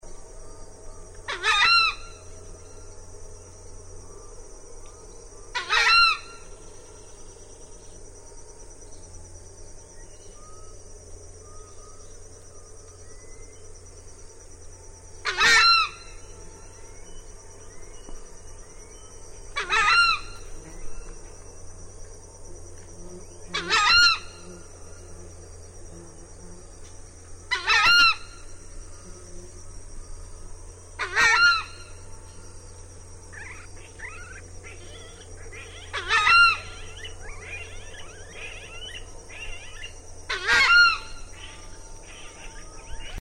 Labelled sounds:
Southern Screamer (Chauna torquata)
- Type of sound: song
- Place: Miranda, MS. Refúgio da Ilha, Brazil
- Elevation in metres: 110
- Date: 2013-10-11 17:00
- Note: along levée with pasture on both sides - 2 birds in tree